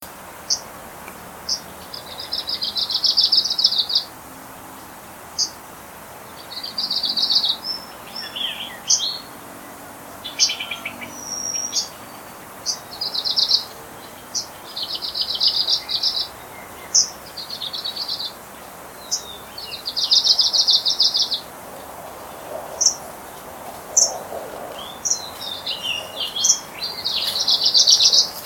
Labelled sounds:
Arctic Warbler (Phylloscopus borealis)
- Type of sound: song
- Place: Bang Pu, Mueang Samut Prakan District, Samut Prakan, Thailand
- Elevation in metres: 0
- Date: 2024-04-11 09:00